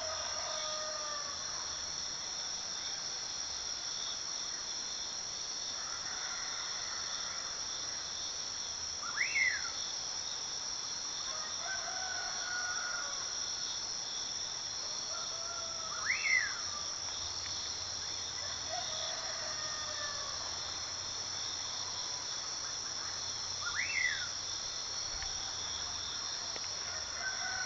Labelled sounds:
Pauraque (Nyctidromus albicollis)
- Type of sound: song